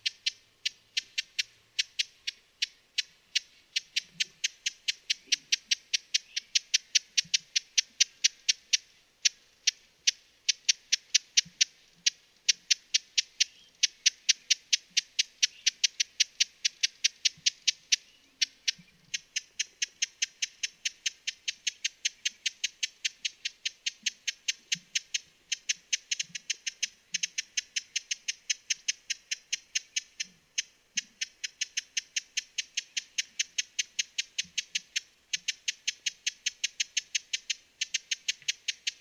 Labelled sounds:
Broad-billed Hummingbird (Cynanthus latirostris)
- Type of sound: call